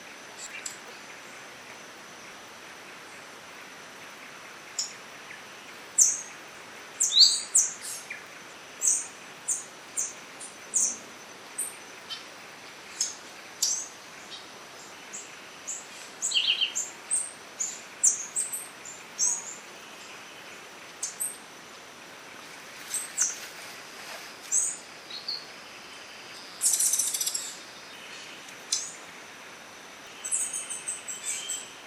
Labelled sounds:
Yellow-backed Tanager (Hemithraupis flavicollis)
- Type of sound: call, song
- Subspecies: melanoxantha
- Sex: male, uncertain
- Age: adult
- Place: ESEC de Murici, Murici-AL, Alagoas, Brazil
- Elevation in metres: 600
- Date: 2022-01-11 10:01